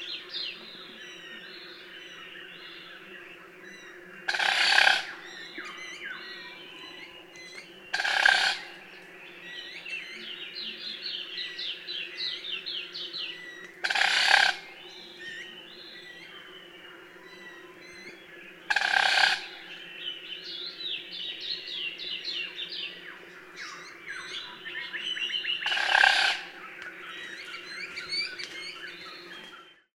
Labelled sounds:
African Broadbill (Smithornis capensis)